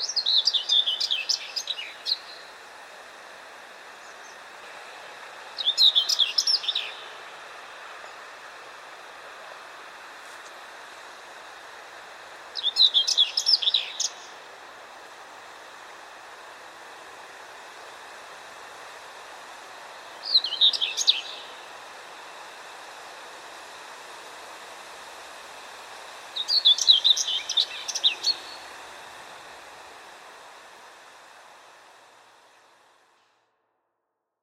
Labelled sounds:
Common Whitethroat (Curruca communis)
- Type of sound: song